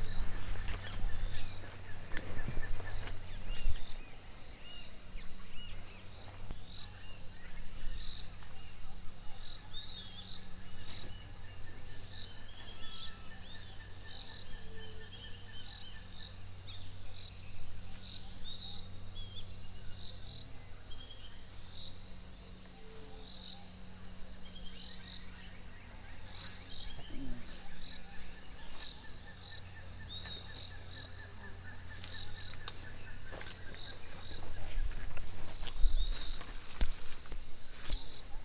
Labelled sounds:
Grey-headed Kite (Leptodon cayanensis)
- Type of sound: song